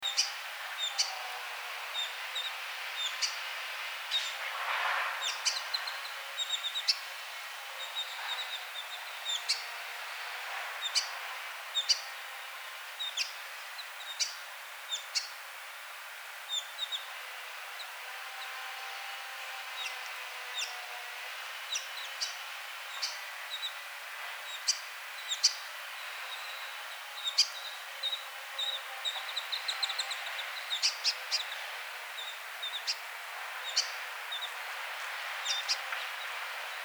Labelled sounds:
Mountain Robin (Petroica bivittata)
- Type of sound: call
- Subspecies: caudata
- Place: Road to Lake Habbema c3300m, Indonesia
- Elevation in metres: 3500
- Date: 2013-07-23 08:55